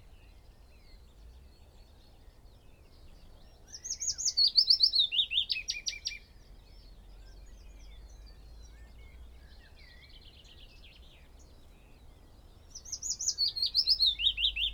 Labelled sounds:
Willow Warbler (Phylloscopus trochilus)
- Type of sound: song